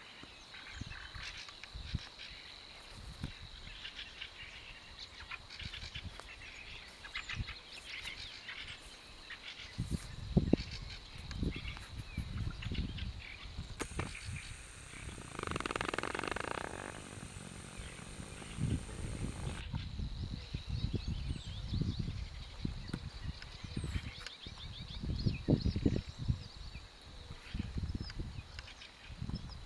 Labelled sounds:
Fieldfare (Turdus pilaris)
- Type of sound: song